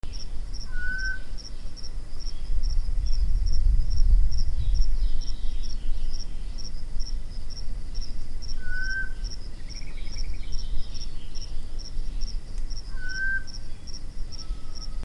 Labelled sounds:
Lesser Ground Cuckoo (Morococcyx erythropygus)
- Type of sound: call
- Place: El Sumidero, Tuxtla Gutierrez, Chiapas, Mexico
- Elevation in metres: 1200
- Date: 2007-06-19 11:30
- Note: bird not seen but agrees with Howell's description, Little Tinamou-like